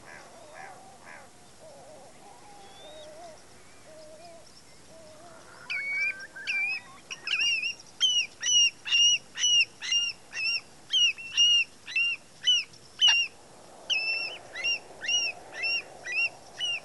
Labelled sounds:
Common Redshank (Tringa totanus)
- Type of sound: alarm call
- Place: Ballycotton, County Cork, Ireland
- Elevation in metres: 0
- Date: 2022-08-22 07:00